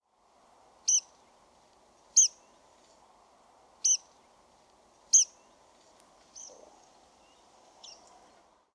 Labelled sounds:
Tree Pipit (Anthus trivialis)
- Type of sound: flight call
- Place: Ängsbacka, Umeå Municipality, Västerbottens län, Sweden
- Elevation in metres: 0
- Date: 2019-08-17 09:00